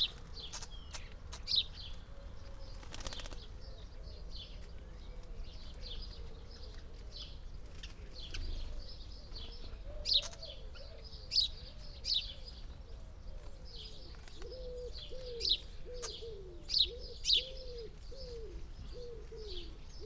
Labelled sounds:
Common Starling (Sturnus vulgaris)